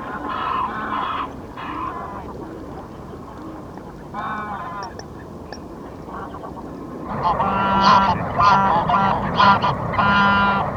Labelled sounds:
Egyptian Goose (Alopochen aegyptiaca)